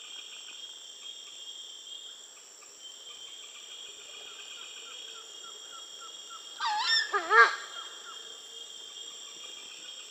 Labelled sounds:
Southern Screamer (Chauna torquata)